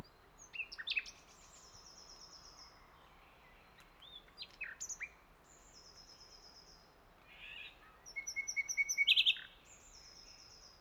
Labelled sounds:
Common Nightingale (Luscinia megarhynchos)
- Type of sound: song
- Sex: male
- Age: adult
- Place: Bratislava, Bratislava IV, Bratislavský kraj, Slovakia
- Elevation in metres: 140
- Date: 2023-05-05 10:00
- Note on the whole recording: the alluvial forest, clear sky, light breeze, +17 degrees Celsius, high-passed